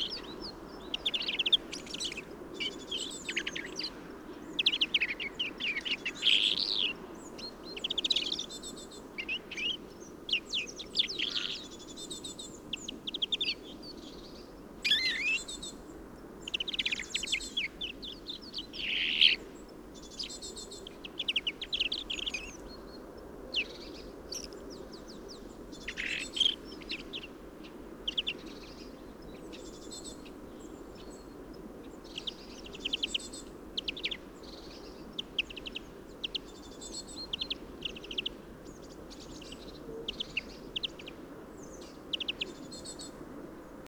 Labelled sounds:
European Greenfinch (Chloris chloris)
- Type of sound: song